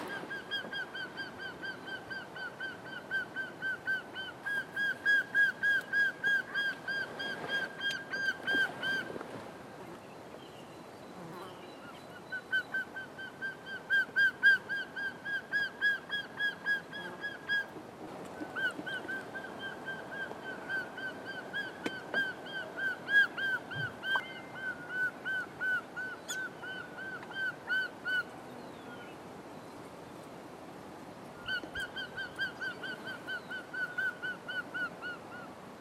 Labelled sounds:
Martial Eagle (Polemaetus bellicosus)
- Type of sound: call
- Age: juvenile
- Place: Somerset East, Western District, Eastern Cape, South Africa
- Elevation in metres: 750
- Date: 2018-02-25 11:00
- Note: A juvenile bird recorded while flying overhead over bush and lucerne lands in mid summer